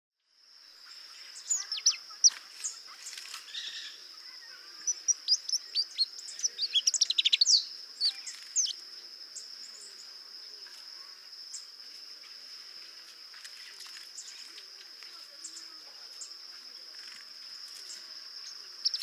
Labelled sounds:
Brown Woodland Warbler (Phylloscopus umbrovirens)
- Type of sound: subsong
- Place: Debre Libanos Monastery, Ethiopia
- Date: 2015-11-30 17:00